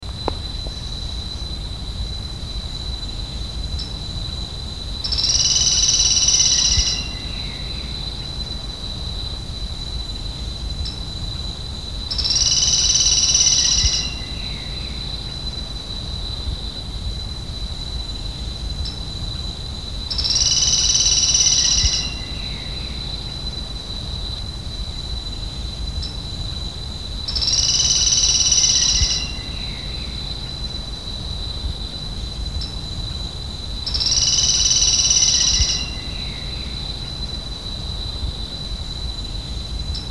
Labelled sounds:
Philippine Pygmy Woodpecker (Yungipicus maculatus)
- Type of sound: call, song
- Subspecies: validirostris
- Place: Mount Makiling, Luzon, Philippines
- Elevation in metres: 1000
- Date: 1998-03-07 09:00